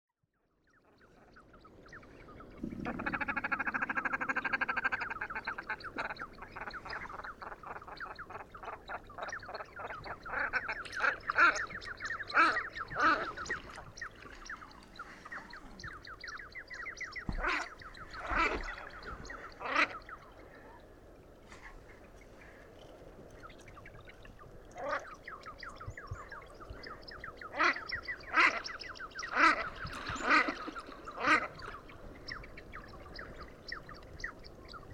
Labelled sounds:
Common Shelduck (Tadorna tadorna)
- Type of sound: call
- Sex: female, male
- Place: Runde, Heroy, MoreogRomsdal, Norway
- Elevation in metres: 0
- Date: 2013-03-22 10:30
- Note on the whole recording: Recorded by Michael Hundeide and me